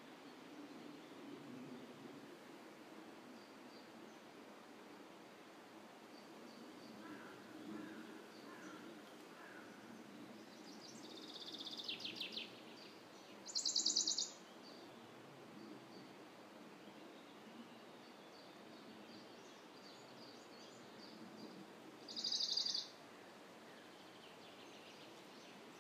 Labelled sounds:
Western Bonelli's Warbler (Phylloscopus bonelli)
- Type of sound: song